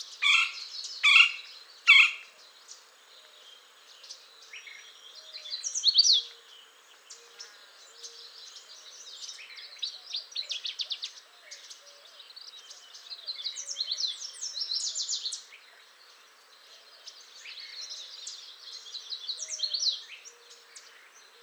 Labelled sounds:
Northern Waterthrush (Parkesia noveboracensis)